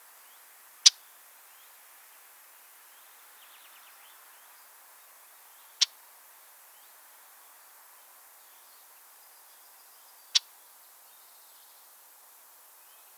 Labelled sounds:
Red-backed Shrike (Lanius collurio)
- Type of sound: alarm call, call
- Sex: male
- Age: adult
- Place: Kiesgrube Memming/Egelsee, Hofstetten near Landsberg/Lech, Oberbayern, Bayern, Germany
- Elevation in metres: 700
- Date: 2022-07-09 08:16
- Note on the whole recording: a male Redback Shrike sits on the top of a bush from wild rose and elder, which has been its breeding place this summer, calling for a long time. Warm and sunny weather